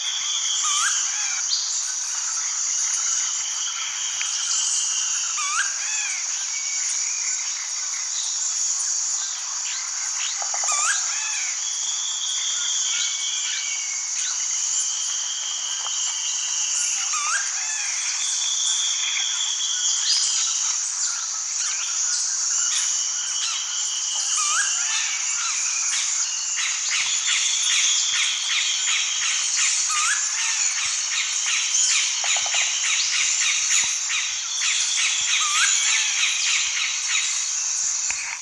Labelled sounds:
Scaly-breasted Woodpecker (Celeus grammicus)
- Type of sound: song
- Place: La Selva lodge, Napo, Ecuador
- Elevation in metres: 200
- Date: 1992-12-23 08:15
- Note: ID certainty 100%. (Archiv. tape 22 side B track 16 seq. A)